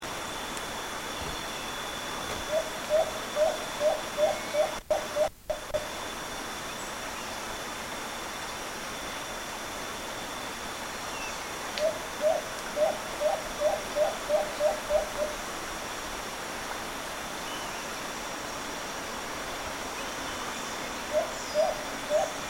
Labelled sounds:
White-eared Brown Dove (Phapitreron leucotis)
- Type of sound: song
- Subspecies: nigrorum
- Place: Negros; Mt. Canlaon, Philippines
- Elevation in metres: 850
- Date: 2010-04-29
- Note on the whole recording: Previously published on AVoCet as AV10722. Certainty: 100%. ID determined by: not specifically indicated; recordist normally sees birds recorded and indicates if any question; familiar. GPS: estimate from Google Earth